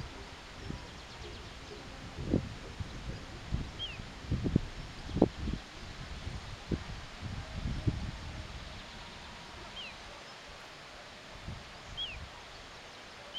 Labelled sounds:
Little Ringed Plover (Charadrius dubius)
- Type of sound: call